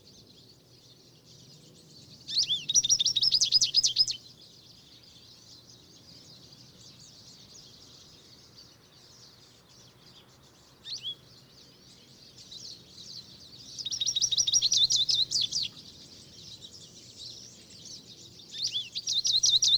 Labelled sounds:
American Goldfinch (Spinus tristis)
- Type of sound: song